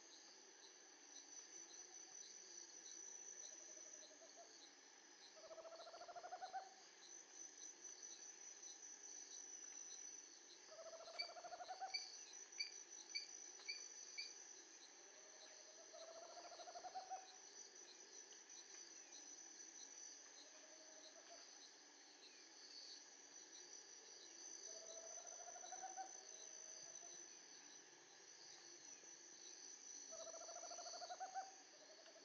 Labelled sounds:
Tropical Screech Owl (Megascops choliba)
- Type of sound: song